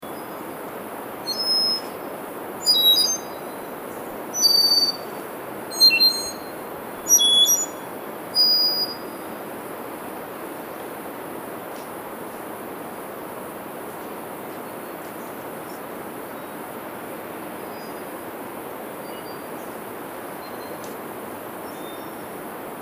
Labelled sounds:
Andean Solitaire (Myadestes ralloides)
- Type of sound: song
- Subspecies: ralloides
- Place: Cock-of-the-rock Lodge, Peru
- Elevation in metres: 1400